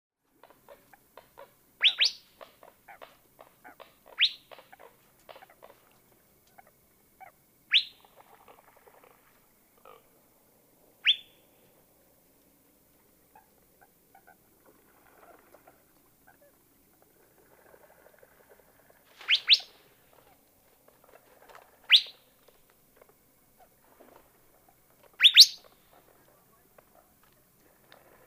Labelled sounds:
Curve-billed Thrasher (Toxostoma curvirostre)
- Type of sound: call
- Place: Peña Blanca Lake, Arizona, United States
- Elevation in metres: 1200
- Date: 2017-12-26 17:51